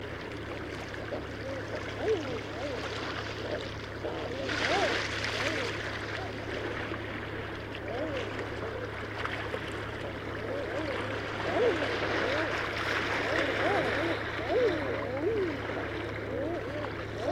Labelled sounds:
Common Eider (Somateria mollissima)
- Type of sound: call
- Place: Landsort, Sweden
- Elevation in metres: 0
- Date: 2012-05-06
- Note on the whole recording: A group of four males courting two females. The females lower calls can be heard as well as the more distintive males